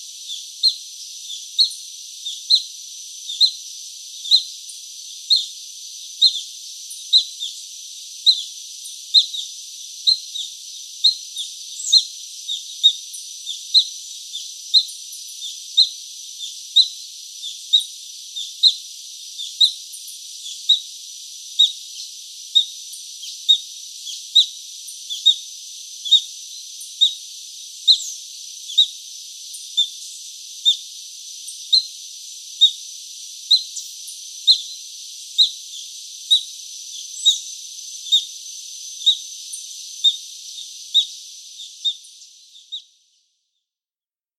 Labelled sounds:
Violet-fronted Brilliant (Heliodoxa leadbeateri)
- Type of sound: song